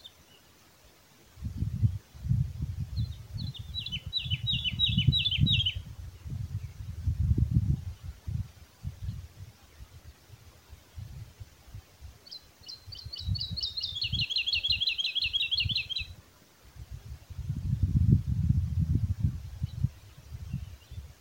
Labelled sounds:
Woodlark (Lullula arborea)
- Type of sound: song